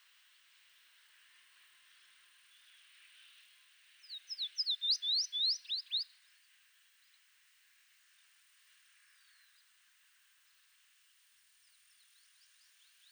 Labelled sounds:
Cinnamon-rumped Seedeater (Sporophila torqueola)
- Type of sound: song